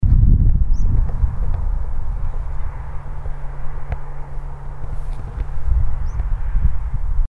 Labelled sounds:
Water Pipit (Anthus spinoletta)
- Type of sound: flight call
- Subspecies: spinoletta
- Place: Osudden, Värnamo Municipality, Jönköpings län, Sweden
- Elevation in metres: 140
- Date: 2023-10-28 11:30